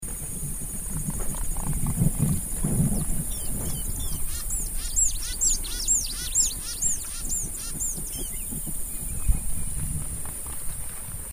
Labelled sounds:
Long-tailed Reed Finch (Donacospiza albifrons)
- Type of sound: song
- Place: Estancia La Clarita, Ruta 40 entre 41 y 42, Galarza, Corrientes, Argentina
- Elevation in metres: 40
- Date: 2011-11-29